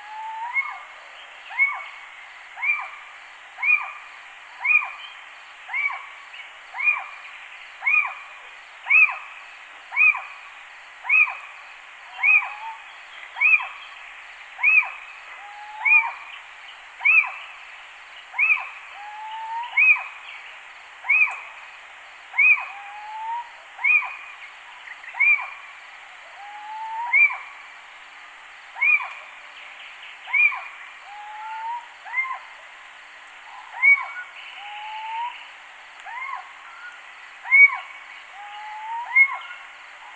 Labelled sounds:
Little Owl (Athene noctua)